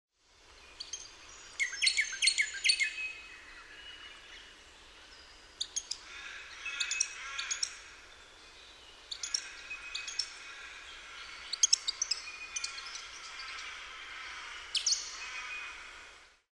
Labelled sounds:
Crescent Honeyeater (Phylidonyris pyrrhopterus)
- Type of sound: song and call
- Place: Dandenong Ranges National Park, Victoria, Australia
- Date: 2023-10-11 08:00